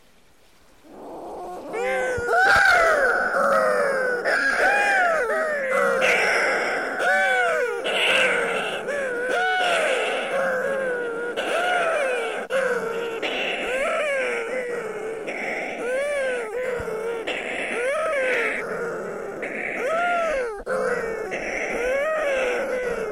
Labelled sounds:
Yelkouan Shearwater (Puffinus yelkouan)
- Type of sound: song
- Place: Hyères, Var, Provence-Alpes-Côte d'Azur, France
- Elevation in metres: 40
- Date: 2017-06-13 01:30